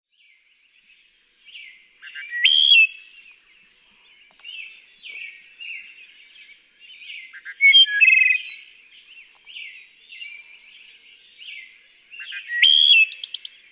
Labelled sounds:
Wood Thrush (Hylocichla mustelina)
- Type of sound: dawn song
- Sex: male
- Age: adult
- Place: Lowden-Miller State Forest, Ogle County, Illinois, United States
- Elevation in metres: 240
- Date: 2020-08-02 05:19
- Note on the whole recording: One of the simpler songs I've heard from this species. Perched approximately 6m above ground